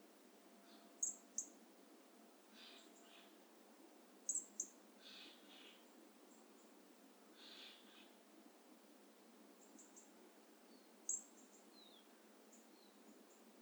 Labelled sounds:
Eurasian Jay (Garrulus glandarius)
- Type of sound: call